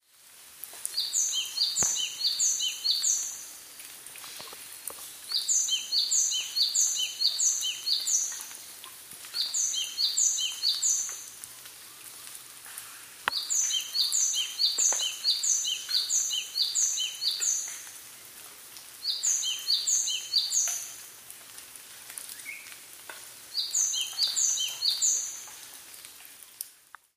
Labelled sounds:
Cinereous Tit (Parus cinereus)
- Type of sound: song
- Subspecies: ambiguus
- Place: Kuala Selangor Nature Park (near Kuala Selangor), Selangor, Malaysia
- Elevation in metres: 10
- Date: 2018-12-26 11:30